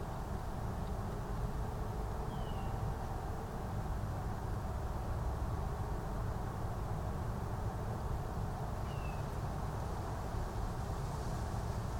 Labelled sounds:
European Golden Plover (Pluvialis apricaria)
- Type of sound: call, flight call, nocturnal flight call
- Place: Marcel Paul (near Vaires-sur-Marne), Seine-et-Marne, Île-de-France, France
- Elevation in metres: 40
- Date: 2024-02-06 03:30